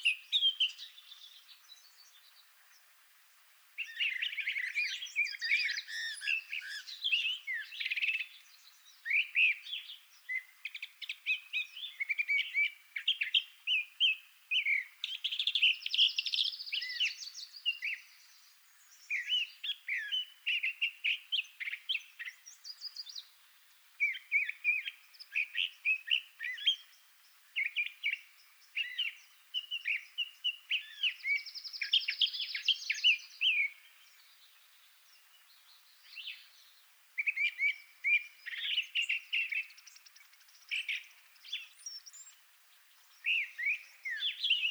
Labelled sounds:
Crissal Thrasher (Toxostoma crissale)
- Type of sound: song